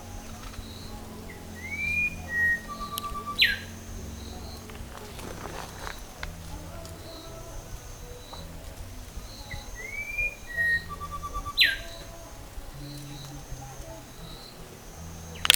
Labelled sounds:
Antioquia Wren (Thryophilus sernai)
- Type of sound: song